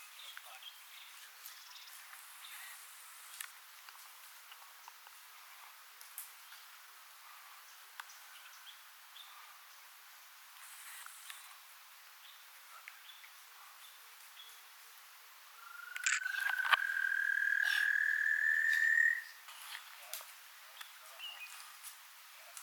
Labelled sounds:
Scaly-throated Honeyguide (Indicator variegatus)
- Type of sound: call